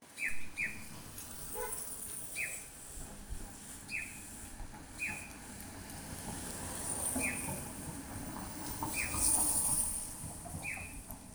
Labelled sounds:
Masked Laughingthrush (Pterorhinus perspicillatus)
- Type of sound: call
- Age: adult
- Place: Xia Men Shi, Fu Jian Sheng, China
- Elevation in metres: 40
- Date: 2023-04-26 06:56